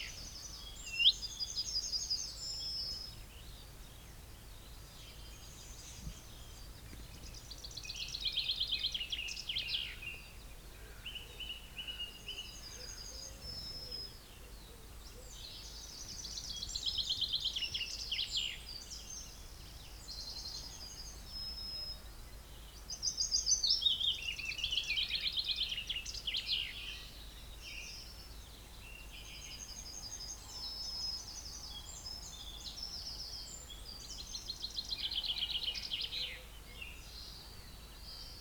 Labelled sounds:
Willow Warbler (Phylloscopus trochilus)
- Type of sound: call